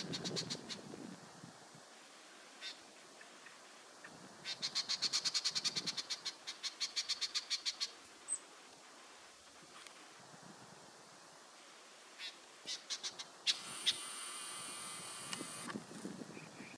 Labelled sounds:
Yemen Warbler (Curruca buryi)
- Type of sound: call